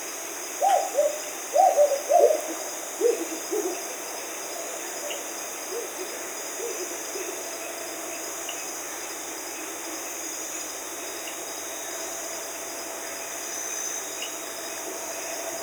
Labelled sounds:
African Wood Owl (Strix woodfordii)